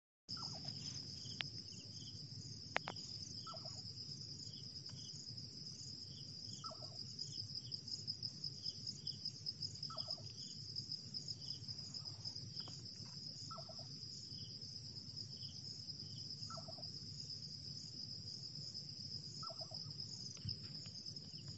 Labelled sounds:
Jerdon's Nightjar (Caprimulgus atripennis)
- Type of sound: call, flight call
- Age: adult
- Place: Biharinathparbat, Bankura, West Bengal, India
- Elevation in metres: 380
- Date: 2019-08-17 04:30
- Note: One bird was calling and another was heard to respond to the call nearby. Birds were seen in flight but perched deep inside the forest and was hard to trace